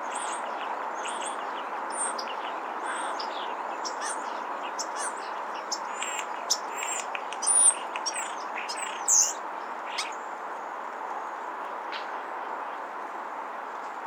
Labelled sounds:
Common Starling (Sturnus vulgaris)